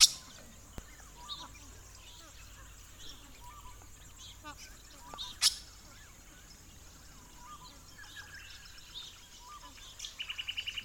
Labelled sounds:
Red-winged Parrot (Aprosmictus erythropterus)
- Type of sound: call
- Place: Munkajarra Wetland, Derby, Shire of Derby-West Kimberley, Western Australia, Australia
- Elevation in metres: 10
- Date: 2022-04-24 07:30